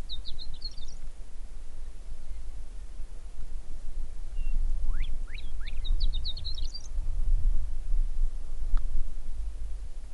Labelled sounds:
Horned Lark (Eremophila alpestris)
- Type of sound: song